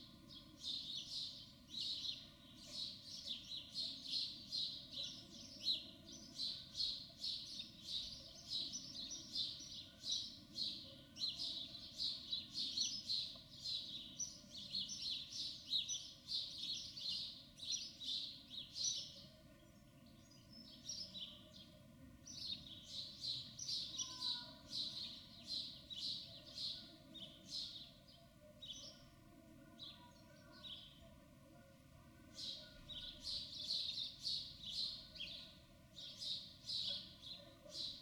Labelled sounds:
House Sparrow (Passer domesticus)